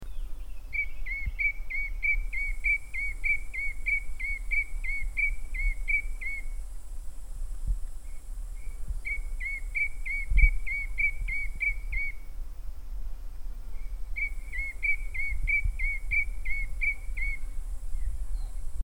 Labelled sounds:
Black-throated Apalis (Apalis jacksoni)
- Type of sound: song
- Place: Babanki, Mezam, Northwest, Cameroon
- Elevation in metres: 2100
- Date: 2015-11-21 16:00
- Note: The recording was not modified. Duetting birds